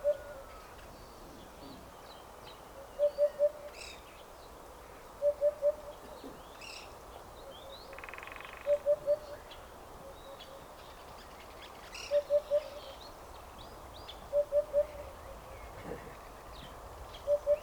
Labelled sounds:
Eurasian Hoopoe (Upupa epops)
- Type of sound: song